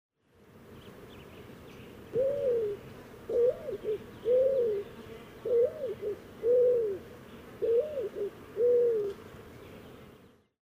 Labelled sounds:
White-crowned Pigeon (Patagioenas leucocephala)
- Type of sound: song
- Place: National Key Deer Refuge, No Name Key, Monroe Co., Florida, United States
- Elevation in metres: 0
- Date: 2013-06-13 09:55